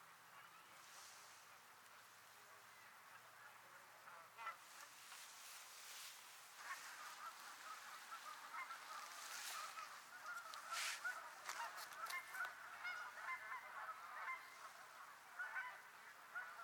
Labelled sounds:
Cackling Goose (Branta hutchinsii)